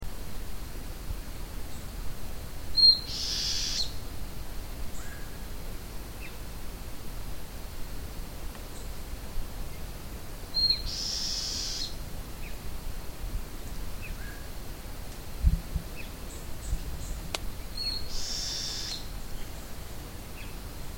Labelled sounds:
Ochre-rumped Antbird (Drymophila ochropyga)
- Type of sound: song
- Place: Vila Itoupava, Blumenau, Santa Catarina, Brazil
- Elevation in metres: 250
- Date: 2009-06-21 10:00